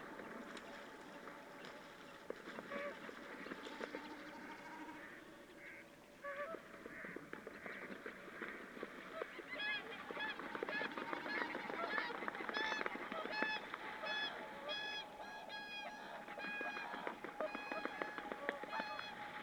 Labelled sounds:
Whooper Swan (Cygnus cygnus)
- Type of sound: call